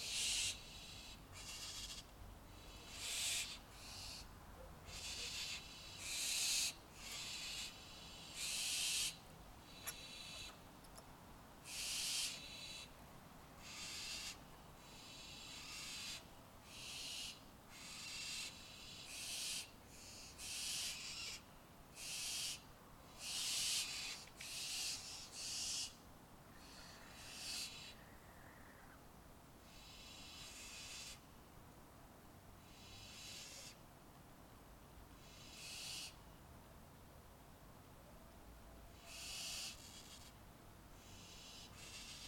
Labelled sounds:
Western Barn Owl (Tyto alba)
- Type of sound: begging call